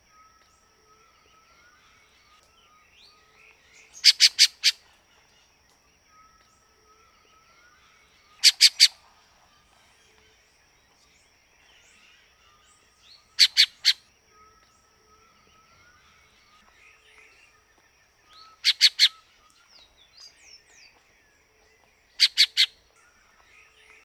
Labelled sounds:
Pale-breasted Thrush (Turdus leucomelas)
- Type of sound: call